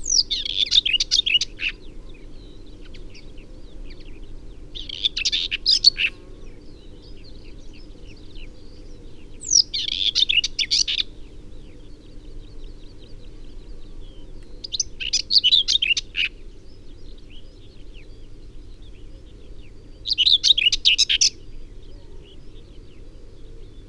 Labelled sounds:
Common Whitethroat (Curruca communis)
- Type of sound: song